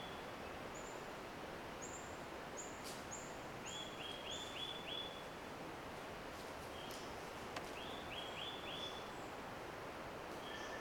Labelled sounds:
Rusty-winged Starling (Aplonis zelandica)
- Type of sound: call
- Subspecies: zelandica
- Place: Oeili, Vanikoro, Santa Cruz Islands, Temotu Province, Solomon Islands
- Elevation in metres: 30
- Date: 2015-10-30 10:30